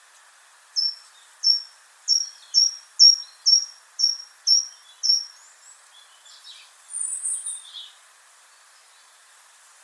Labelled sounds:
Short-toed Treecreeper (Certhia brachydactyla)
- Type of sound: call
- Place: Genneper Parken, Eindhoven, Noord-Brabant, Netherlands
- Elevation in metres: 20
- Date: 2021-09-22 10:41